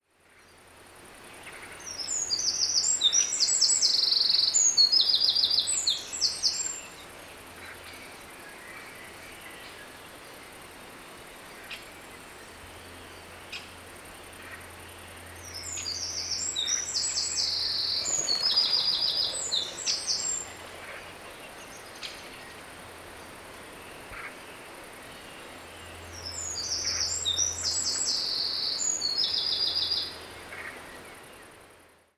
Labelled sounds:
Eurasian Wren (Troglodytes troglodytes)
- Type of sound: song
- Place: Rochefort-Samson, Drôme, Rhône-Alpes, France
- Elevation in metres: 380
- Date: 2015-06-18 20:30